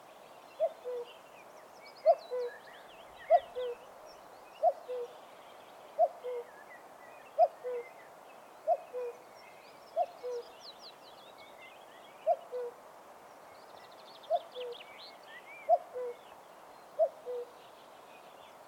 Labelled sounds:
Common Cuckoo (Cuculus canorus)
- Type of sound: song
- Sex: male
- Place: Gmina Bystrzyca Kłodzka (near Klecienko), Kłodzko County, Lower Silesian Voivodeship, Poland
- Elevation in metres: 1200
- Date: 2022-05-11 6:10
- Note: wet meadow, sparse, small spruces